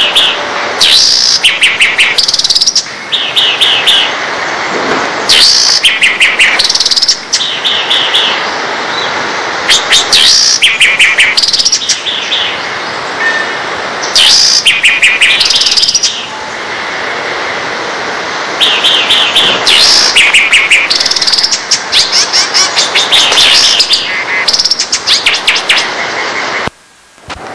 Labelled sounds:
San Andres Vireo (Vireo caribaeus)
- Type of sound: song